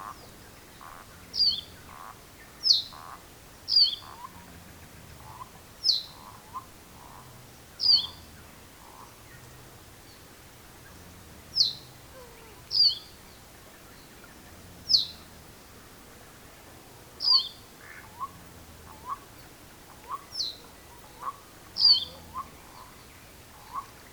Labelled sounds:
Common Reed Bunting (Emberiza schoeniclus)